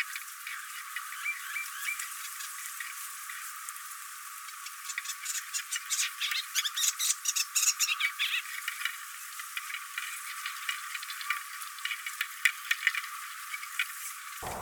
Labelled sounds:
Eastern Olivaceous Warbler (Iduna pallida)
- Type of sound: song